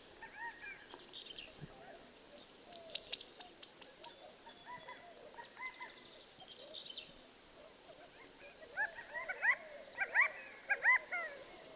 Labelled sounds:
California Quail (Callipepla californica)